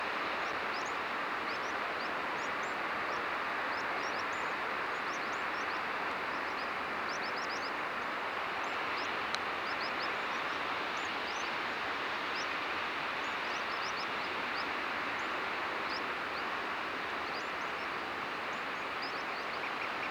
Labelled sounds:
European Rock Pipit (Anthus petrosus)
- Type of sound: call, flight call, various calls
- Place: Île-de-Sein, Finistère, Bretagne, France
- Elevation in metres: 0
- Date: 2019-10-10 09:00